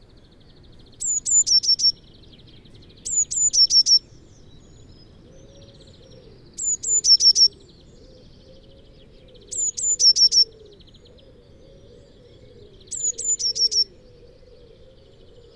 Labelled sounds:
Eurasian Blue Tit (Cyanistes caeruleus)
- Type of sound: song